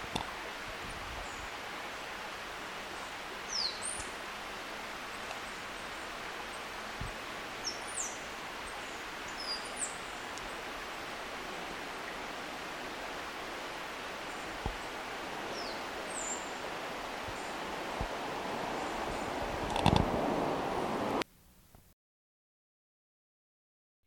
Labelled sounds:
Grey-browed Brushfinch (Arremon assimilis)